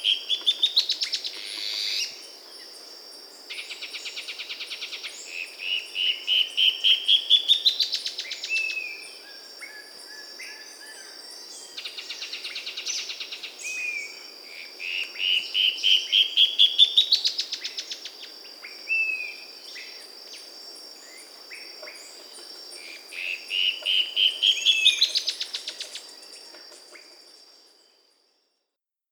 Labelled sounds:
Dusky-throated Antshrike (Thamnomanes ardesiacus)
- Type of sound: song